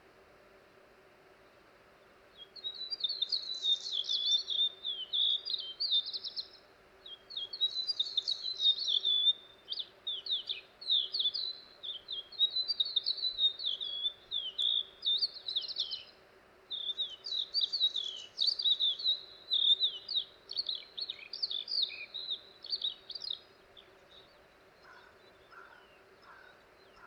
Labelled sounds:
Crested Lark (Galerida cristata)
- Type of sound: song